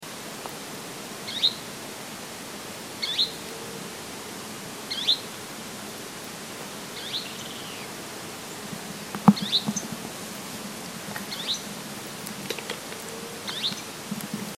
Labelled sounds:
Thick-billed Kingbird (Tyrannus crassirostris)
- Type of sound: call
- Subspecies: crassirostris
- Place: Zona arqueológica de Xochicalco, Morelos, Mexico
- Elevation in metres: 1300
- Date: 2018-03-04 06:39